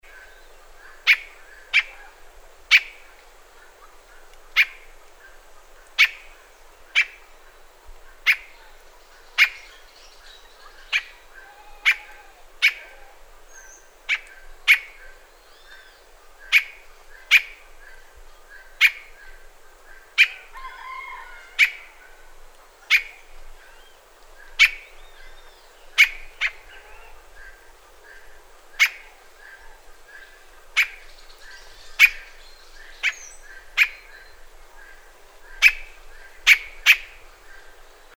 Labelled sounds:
Scarlet-throated Tanager (Compsothraupis loricata)
- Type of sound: chamado
- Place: Sítio Sapupara, Maranguape-CE, Ceará, Brazil
- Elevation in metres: 100
- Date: 2015-02-13 10:25